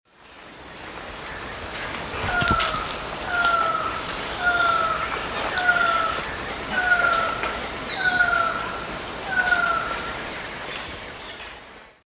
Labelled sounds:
Slaty-backed Forest Falcon (Micrastur mirandollei)
- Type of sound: song
- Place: Orellana: 'Tiputini Biodiversity Station', Ecuador
- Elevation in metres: 235